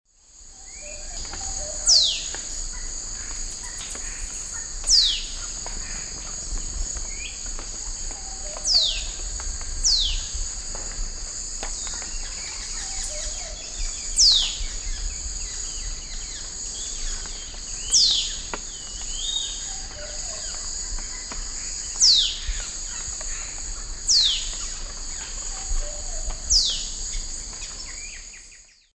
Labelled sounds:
Fulvous Shrike-Tanager (Lanio fulvus)
- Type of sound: call
- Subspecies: peruvianus
- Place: Sucumbíos: 'La Selva Jungle Lodge', n bank Río Napo, Ecuador
- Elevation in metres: 220